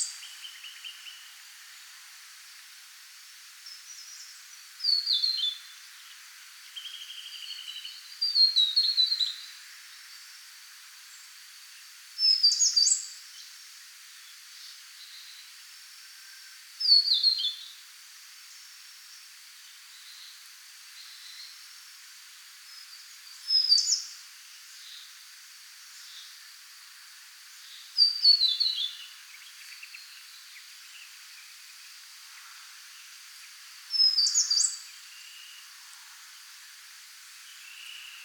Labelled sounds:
Scarlet Myzomela (Myzomela sanguinolenta)
- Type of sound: song